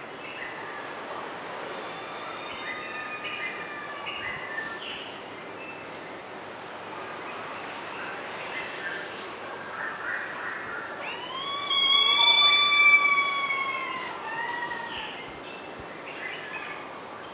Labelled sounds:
Philippine Megapode (Megapodius cumingii)
- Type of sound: song